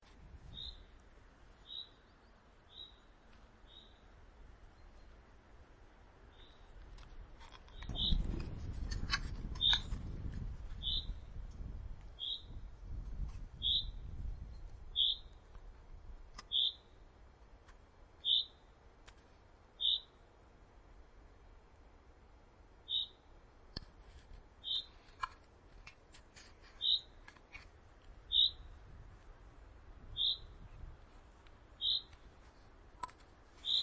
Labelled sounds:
Common Chaffinch (Fringilla coelebs)
- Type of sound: call, rain call
- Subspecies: coelebs
- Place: Płaza Dolna II. (near Płaza), Powiat chrzanowski, Małopolskie, Poland
- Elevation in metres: 360
- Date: 2021-05-01 15:20